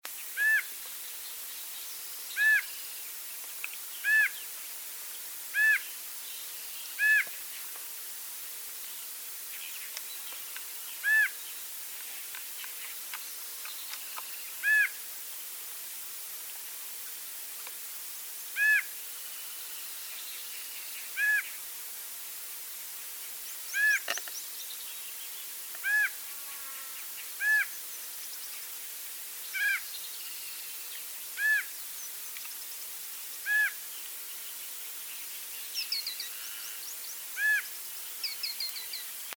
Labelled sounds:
Variable Antshrike (Thamnophilus caerulescens)
- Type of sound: call
- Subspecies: paraguayensis
- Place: Agua Blanca, Santa Cruz, Bolivia
- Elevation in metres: 500
- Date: 2001-09-25 10:30
- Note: Natural vocalizations from a male about 2m up in shrubs in dense chaco woodland. Overcast and remarkably cool weather